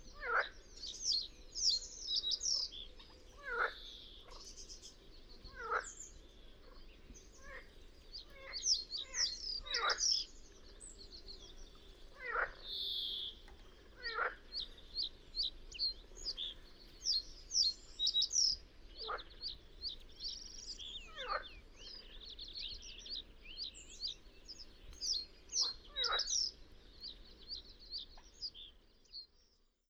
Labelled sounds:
Common Reed Bunting (Emberiza schoeniclus)
- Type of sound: song